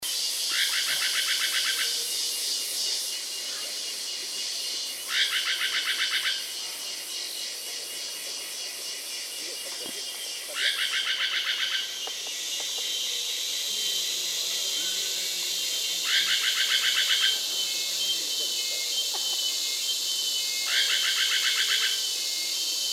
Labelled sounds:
Para Foliage-gleaner (Automolus paraensis)
- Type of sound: song
- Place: Serra dos Carajás. Grota Funda road, Brazil
- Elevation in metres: 240
- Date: 2005-10-25 09:59
- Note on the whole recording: terra firme forest - 2 cuts, natural and after playback